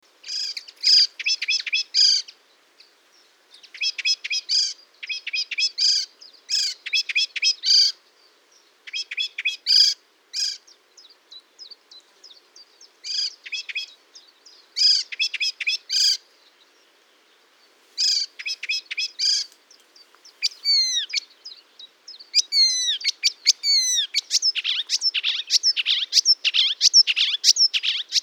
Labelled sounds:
Icterine Warbler (Hippolais icterina)
- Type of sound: song
- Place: De Westhoek (East), De Panne, West-Vlaanderen, Belgium
- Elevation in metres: 0
- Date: 2020-06-14